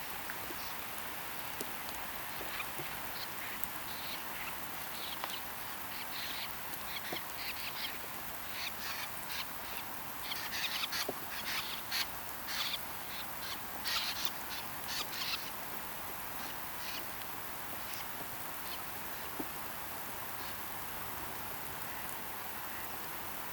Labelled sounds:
Common Snipe (Gallinago gallinago)
- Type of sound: flight call, nocturnal flight call
- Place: Gif-sur-Yvette, Essonne, Île-de-France, France
- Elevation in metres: 60
- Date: 2020-12-11 17:30